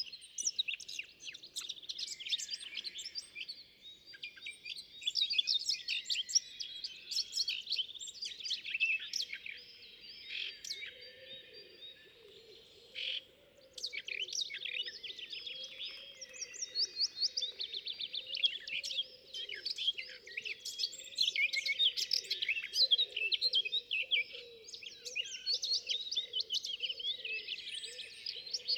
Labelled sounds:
Lesser Whitethroat (Curruca curruca)
- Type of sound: lekking/play